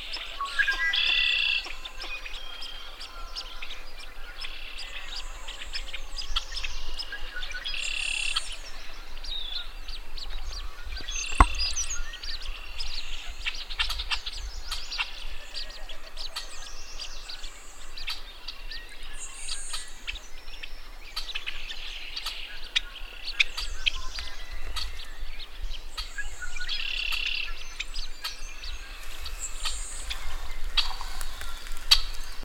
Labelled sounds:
Red-winged Blackbird (Agelaius phoeniceus)